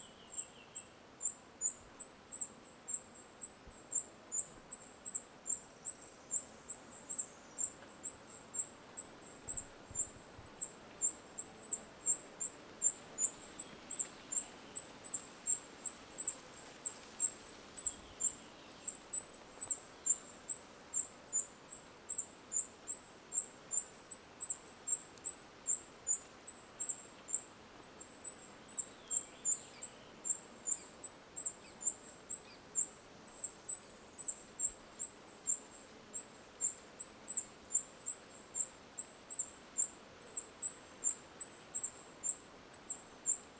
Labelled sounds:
Grey-chinned Hermit (Phaethornis griseogularis)
- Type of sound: song